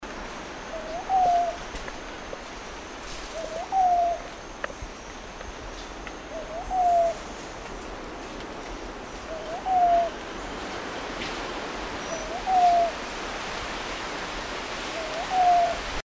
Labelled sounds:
Purplish-backed Quail-Dove (Zentrygon lawrencii)
- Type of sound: call
- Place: Cerro Vistamares, Chagres NP, Panama
- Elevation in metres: 750
- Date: 2012-03-10